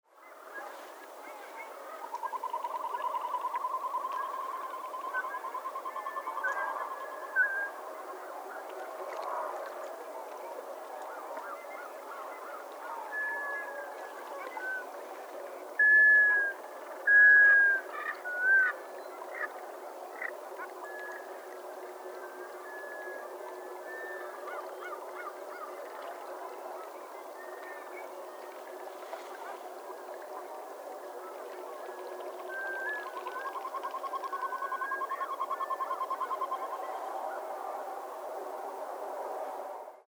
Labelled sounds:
Surf Scoter (Melanitta perspicillata)
- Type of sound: wing noise
- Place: Les Escoumins, La Haute-Côte-Nord, Québec, Canada
- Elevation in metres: 0
- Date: 2015-05-16 06:55
- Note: Habitat: rocky coastline, mud flats